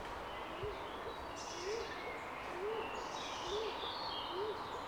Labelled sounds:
Stock Dove (Columba oenas)
- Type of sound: song
- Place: Falsterbo bird observatory and ringing station, Sweden
- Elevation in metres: 8
- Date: 2010-05-19 18:19